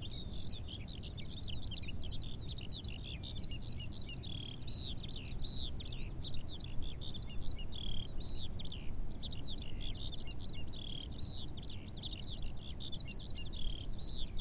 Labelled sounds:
Eurasian Skylark (Alauda arvensis)
- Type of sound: song